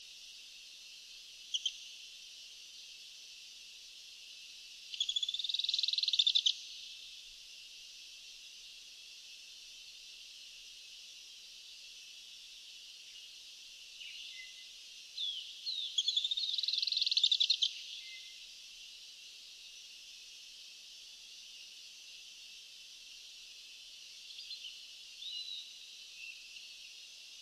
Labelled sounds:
Pale-tailed Canastero (Asthenes huancavelicae)
- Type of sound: song
- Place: Huaylas, Ancash, Peru
- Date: 2008-07-26 07:00
- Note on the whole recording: ID certainty 100%. (Archiv. tape 532 side A track 108 seq. B)